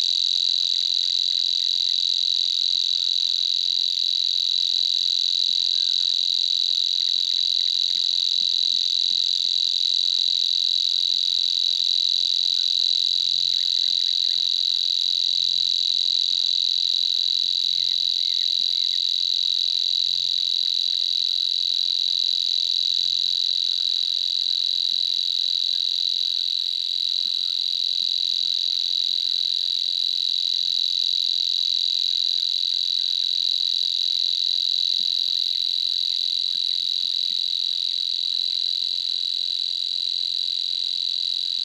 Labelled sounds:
Savi's Warbler (Locustella luscinioides)
- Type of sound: song